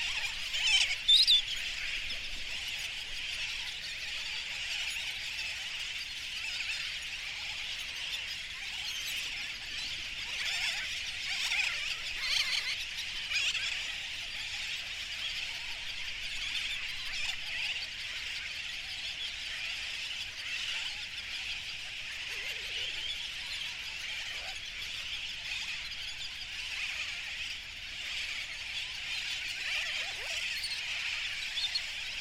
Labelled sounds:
Sooty Tern (Onychoprion fuscatus)
- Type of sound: call